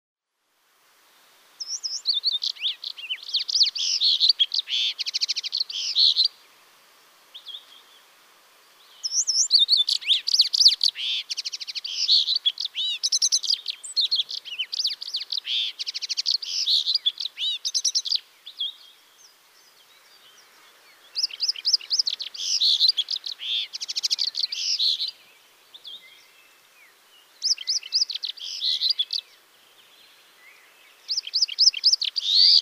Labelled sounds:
Yellow Canary (Crithagra flaviventris)
- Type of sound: song
- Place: De Hoop Nature reserve, Western Cape, South Africa
- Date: 2017-09-27 11:00